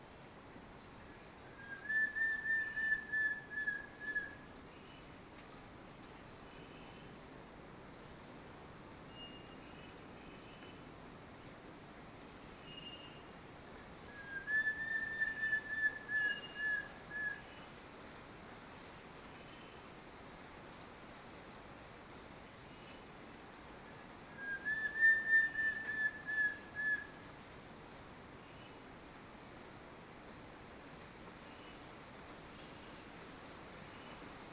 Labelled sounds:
Streak-chested Antpitta (Hylopezus perspicillatus)
- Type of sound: song
- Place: Sendero Ibe Igar, Nusagandi, San Blas, Panama
- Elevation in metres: 383
- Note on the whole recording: After playback. Distance to mic. 5m, seen singing from ground